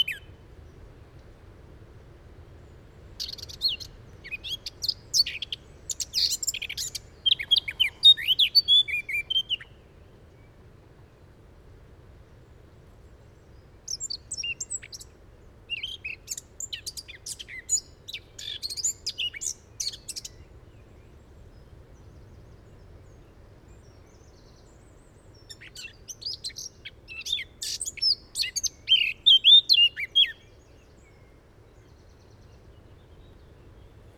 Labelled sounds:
Eurasian Blackcap (Sylvia atricapilla)
- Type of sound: song